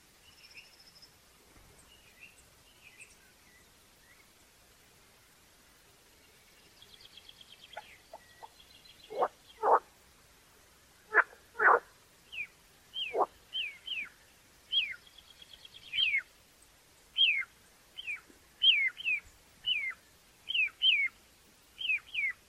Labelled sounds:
Little Ringed Plover (Charadrius dubius)